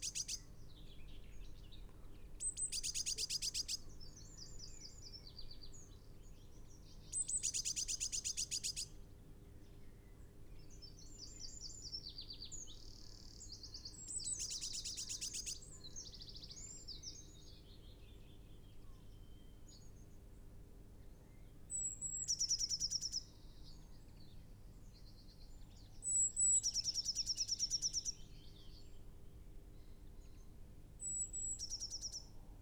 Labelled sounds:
Eurasian Blue Tit (Cyanistes caeruleus)
- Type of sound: call
- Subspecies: obscurus
- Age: adult
- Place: Ryedale District (near West Lutton), North Yorkshire, England, United Kingdom
- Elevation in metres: 120
- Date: 2023-05-02 07:07